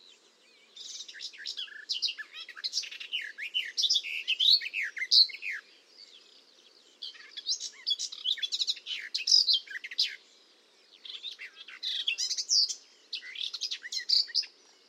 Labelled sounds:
Garden Warbler (Sylvia borin)
- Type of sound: song